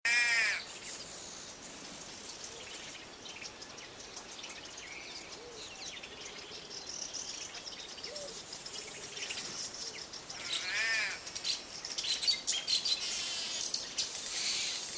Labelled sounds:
White-bellied Go-away-bird (Crinifer leucogaster)
- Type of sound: call
- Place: American Campsite, Langano, Ethiopia
- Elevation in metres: 1666
- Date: 2010-02-27